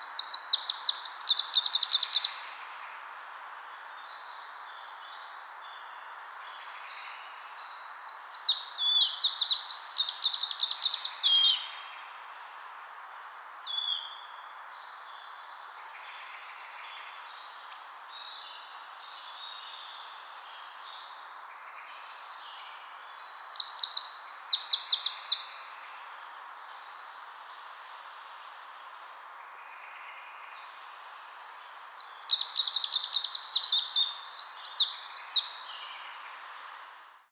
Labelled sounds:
Greenish Warbler (Phylloscopus trochiloides)
- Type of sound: song